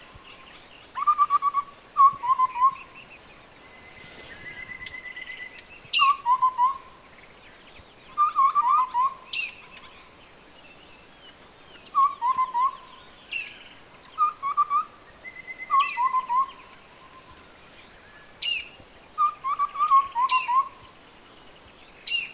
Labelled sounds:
White-browed Scimitar Babbler (Pomatorhinus schisticeps)
- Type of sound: duet, song
- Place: Tambon Mae Sun, Amphoe Fang, Chang Wat Chiang Mai, Thailand
- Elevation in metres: 1900
- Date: 2014-03-01 07:15